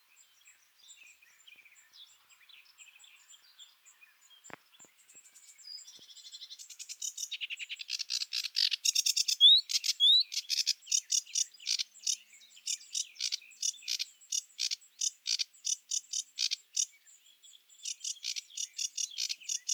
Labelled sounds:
Sedge Warbler (Acrocephalus schoenobaenus)
- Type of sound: song
- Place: Bernissart, Hainaut, Wallonie, Belgium
- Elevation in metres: 20
- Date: 2019-05-19 16:00